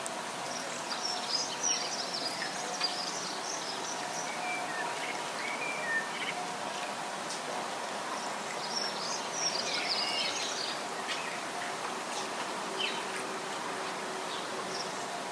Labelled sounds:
Dunnock (Prunella modularis)
- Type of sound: song
- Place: Puilboreau, La Rochelle, Charente-Maritime, Nouvelle-Aquitaine, France
- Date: 2016-04-01 10:05